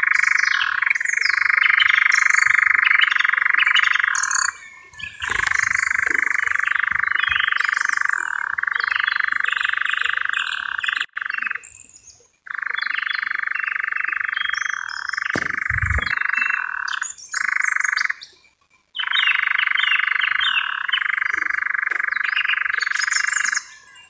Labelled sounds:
European Nightjar (Caprimulgus europaeus)
- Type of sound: song